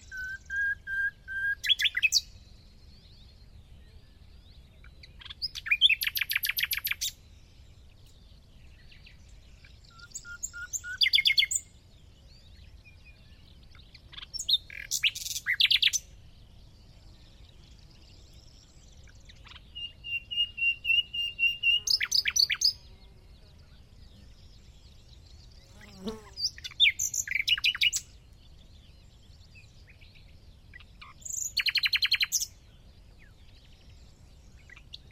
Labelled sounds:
Common Nightingale (Luscinia megarhynchos)
- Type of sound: song